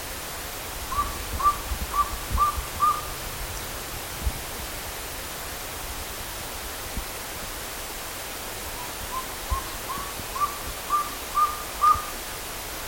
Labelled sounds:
Northern Saw-whet Owl (Aegolius acadicus)
- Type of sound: call
- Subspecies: acadicus
- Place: Clingman's Dome Rd., Great Smoky Mountains National Park, North Carolina, United States
- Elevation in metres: 1600
- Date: 2013-07-29 21:30
- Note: Heard for a brief period then silent. After playback called like this for a little while then would be quiet then start up again after a few minutes